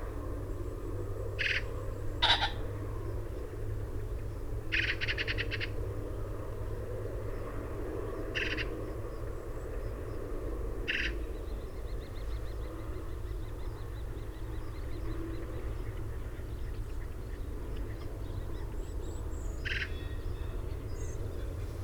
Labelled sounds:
Common Pheasant (Phasianus colchicus)
- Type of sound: call